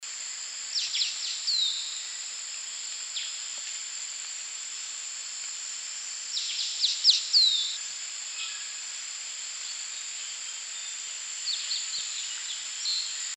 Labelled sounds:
Simeulue Parrot (Psittinus abbotti)
- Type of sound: flight call
- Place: Teupah Selatan, Kabupaten Simeulue, Aceh, Indonesia
- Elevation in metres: 60
- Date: 2019-09-01 08:33
- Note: [surely a good species!]